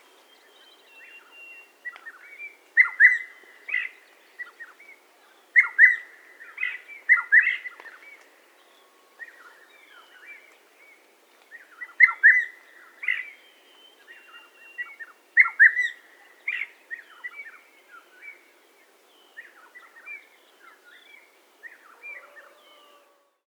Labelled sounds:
Black-streaked Scimitar Babbler (Erythrogenys gravivox)
- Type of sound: song